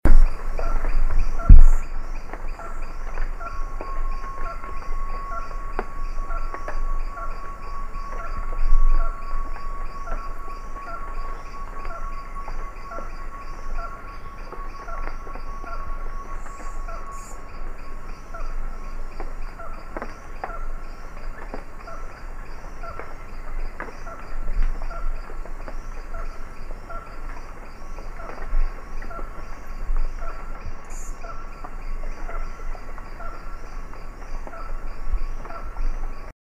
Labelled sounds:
Cryptic Forest Falcon (Micrastur mintoni)
- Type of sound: song
- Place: Garimpinho, Araguaína, TO, Brazil
- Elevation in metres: 190
- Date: 2013-11-29 05:30